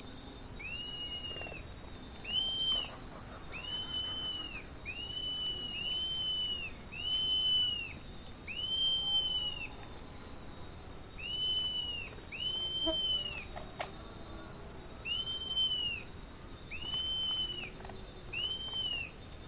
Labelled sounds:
Rusty-margined Flycatcher (Myiozetetes cayanensis)
- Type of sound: call
- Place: Miranda, Mato Grosso do Sul, Brazil
- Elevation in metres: 110
- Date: 2015-06-15 17:00